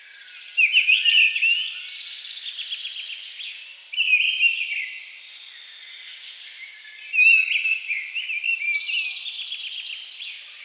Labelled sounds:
Mistle Thrush (Turdus viscivorus)
- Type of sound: song
- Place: Hagenheimer Wald near Hofstetten, Landsberg /Lech, Oberbayern, Bayern, Germany
- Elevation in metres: 700
- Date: 2016-04-10 06:28
- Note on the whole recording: The same Thrush as in XC349585, but with a fine echo-motive (0:07) and four (in German language) "Tonsprüngen" - big intervalls. In 2008 I first heard a Mistle Thrush with „endless“ sequences of a very special düdüdü-motive, very loudly and powerful. Look at my first note in XC187615 and the following recordings from XC349567 to XC349591. In the following years soon this motive was introduced into other Mistle Thrushs songs in this wood, often not as clear as in the songs of the Mistle Thrush I heard first, and since 2012 the long düdüdü-sequences of the first years were over. In 2015 the düdüdü-motive completely seemed to be gone. But in 2016 it was back and to be heard in its old powerful loudlyness in the songs of at least two Mistle Thrushs in the north and south area of the wood. If one of them still is the same individuum as in first time, I can't decide, specially because even in the first years in the course of springtime the long sequences were shortened. Now I put 24 recordings into xeno-canto to show the development of this extravagant motive over the time of nine seasons